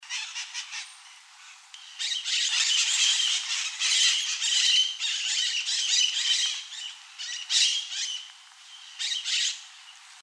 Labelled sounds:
Scarlet-fronted Parakeet (Psittacara wagleri)
- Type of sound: call
- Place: Planada de las Diglossas, Colombia
- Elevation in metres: 2000
- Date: 2021-01-07 14:00